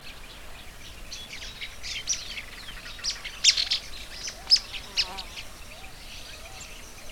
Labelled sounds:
Mouse-colored Tyrannulet (Phaeomyias murina)